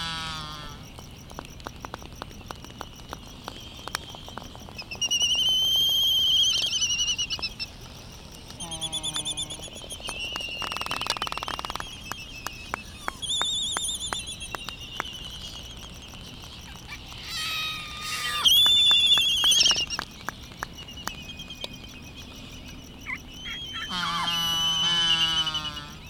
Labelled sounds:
Laysan Albatross (Phoebastria immutabilis)